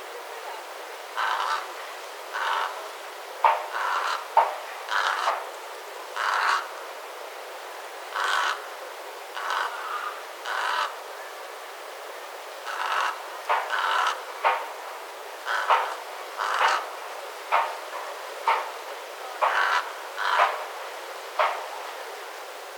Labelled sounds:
Brown-necked Raven (Corvus ruficollis)
- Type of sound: call